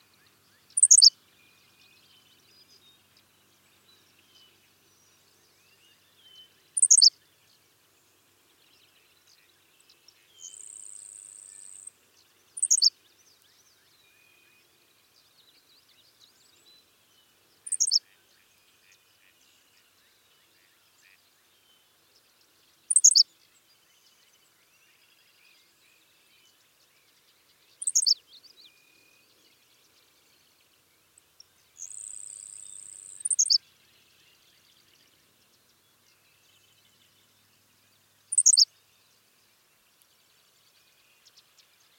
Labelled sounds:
Henslow's Sparrow (Centronyx henslowii)
- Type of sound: song